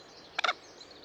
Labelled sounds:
Common Moorhen (Gallinula chloropus)
- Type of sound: call
- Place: Ville-d'Avray, Hauts-de-Seine, Île-de-France, France
- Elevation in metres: 130
- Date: 2020-04-05 07:00